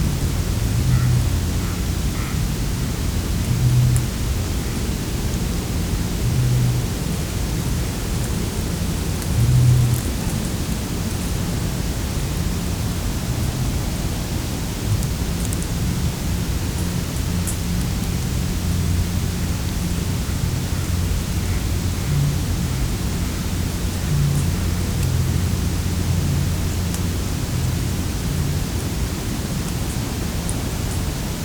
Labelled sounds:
Corn Crake (Crex crex)
- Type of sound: flight call, nocturnal flight call
- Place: Kabansky District, Buryatiya Republits, Russian Federation
- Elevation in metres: 460
- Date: 2019-06-21 00:00